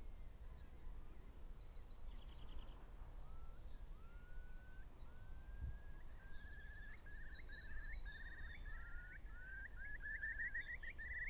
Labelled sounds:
Eurasian Curlew (Numenius arquata)